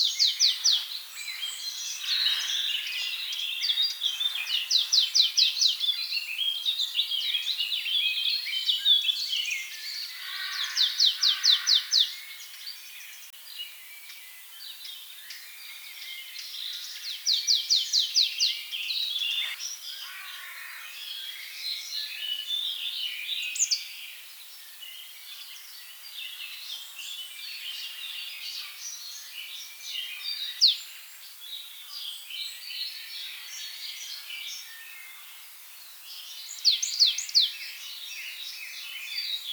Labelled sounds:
Marsh Tit (Poecile palustris)
- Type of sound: song